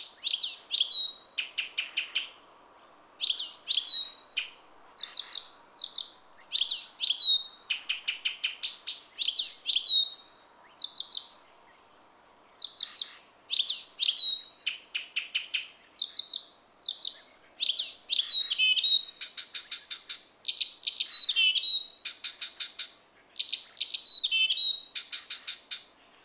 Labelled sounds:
Blyth's Reed Warbler (Acrocephalus dumetorum)